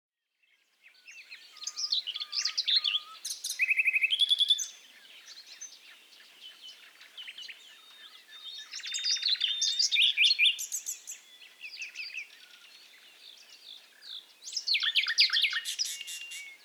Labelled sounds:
Common Nightingale (Luscinia megarhynchos)
- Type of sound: song
- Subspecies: africana
- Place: Darkesh, Maneh Va Samalqan, North Khorasan Province, Iran
- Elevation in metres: 1200
- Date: 2022-04-30 05:55